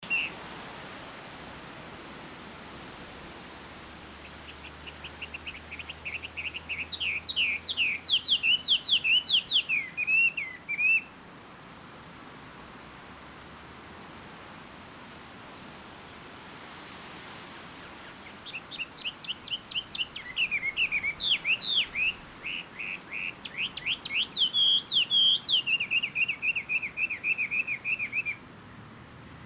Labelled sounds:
Taiwan Hwamei (Garrulax taewanus)
- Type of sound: call
- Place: nr Kenting National Park, Taiwan
- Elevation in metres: 50
- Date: 2009-04-22 13:00